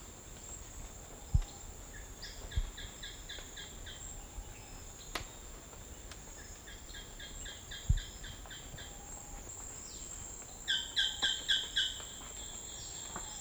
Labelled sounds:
Western Woodhaunter (Automolus virgatus)
- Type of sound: song